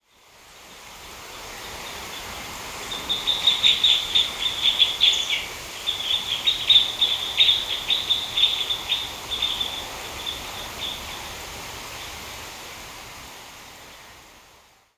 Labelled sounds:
Red Crossbill (Loxia curvirostra)
- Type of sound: flight call
- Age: adult
- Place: Holstebro, Holstebro Municipality, Central Denmark Region, Denmark
- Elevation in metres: 50
- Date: 2021-12-19 13:44
- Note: Small flock flying over observation site. Low frequency noise reduced through EQ